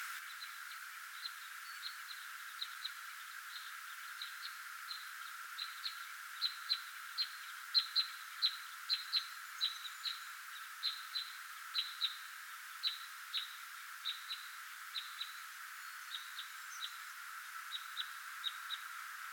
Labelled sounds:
Red Crossbill (Loxia curvirostra)
- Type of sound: flight call
- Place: Siebentischwald, Augsburg, Bavarian Swabia, Bavaria(katta 1), Germany
- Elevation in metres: 500
- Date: 2016-02-12 07:30